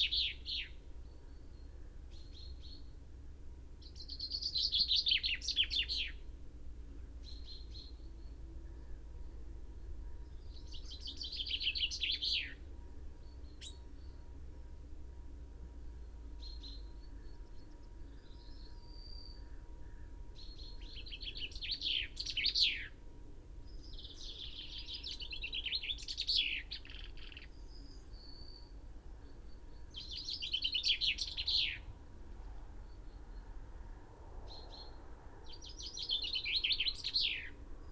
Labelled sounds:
Common Chaffinch (Fringilla coelebs)